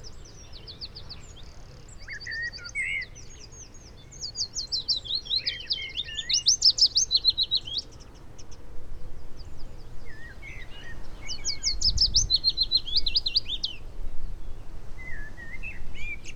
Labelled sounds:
Willow Warbler (Phylloscopus trochilus)
- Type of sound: song